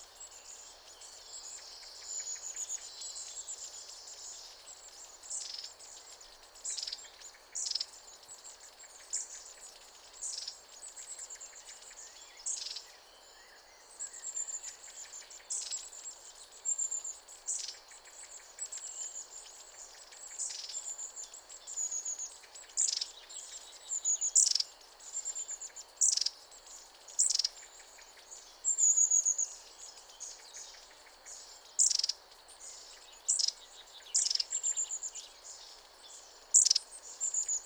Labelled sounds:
Long-tailed Tit (Aegithalos caudatus)
- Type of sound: call